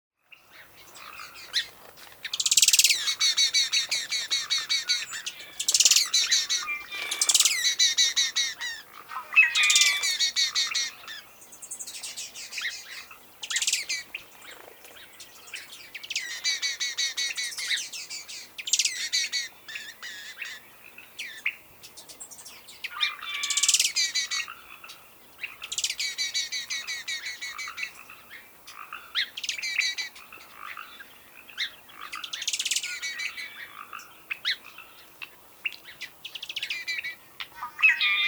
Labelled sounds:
Song Sparrow (Melospiza melodia)
- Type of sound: call
- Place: Otay Lakes, San Diego Co., California, United States
- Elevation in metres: 140
- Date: 2021-03-14 07:39
- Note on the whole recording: a few calling, hidden in marsh (bulrush)